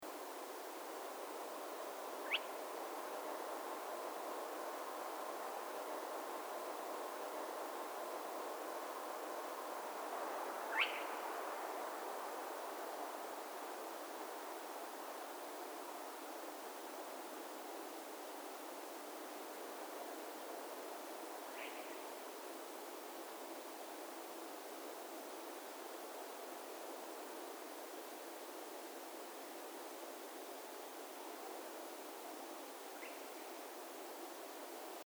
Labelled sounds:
Spotted Crake (Porzana porzana)
- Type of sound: flight call, nocturnal flight call
- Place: Mortel, Mook en Middelaar, Limburg, Netherlands
- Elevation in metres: 20
- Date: 2021-05-12 02:31